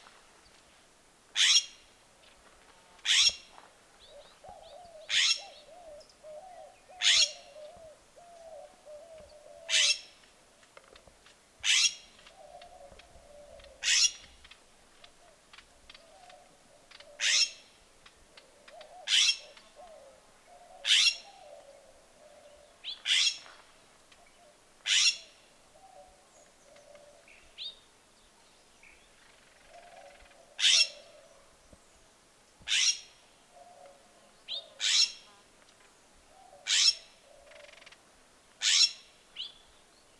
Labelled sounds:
California Scrub Jay (Aphelocoma californica)
- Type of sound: call